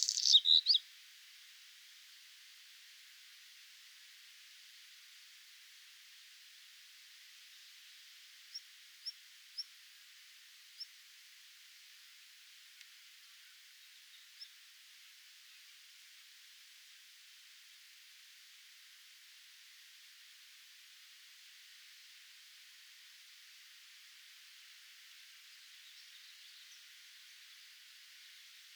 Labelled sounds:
Black Redstart (Phoenicurus ochruros)
- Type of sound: song